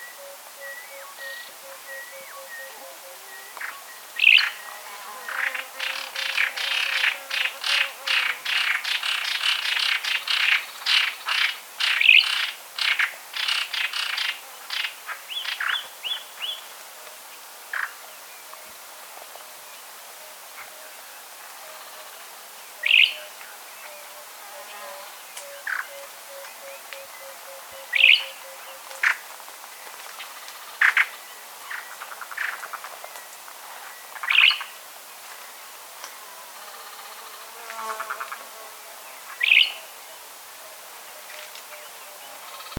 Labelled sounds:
Terrestrial Brownbul (Phyllastrephus terrestris)
- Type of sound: call